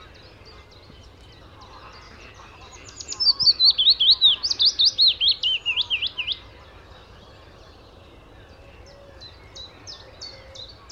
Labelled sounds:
Willow Warbler (Phylloscopus trochilus)
- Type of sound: song
- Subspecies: trochilus
- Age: adult
- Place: Lexmond, Vijfheerenlanden, Utrecht, Netherlands
- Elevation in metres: 0
- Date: 2021-04-18 09:10